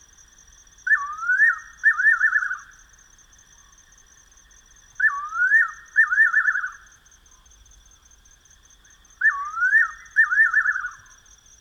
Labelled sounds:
Fiery-necked Nightjar (Caprimulgus pectoralis)
- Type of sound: song